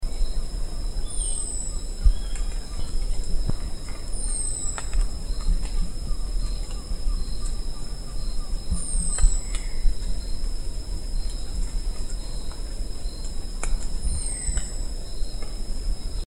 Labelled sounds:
Rufous-throated Sapphire (Hylocharis sapphirina)
- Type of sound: call
- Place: Estação Veracruz, Porto Seguro, BA, Brazil
- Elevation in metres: 70
- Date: 2011-11-02 06:30
- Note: FNJV 29750 - Casa da Floresta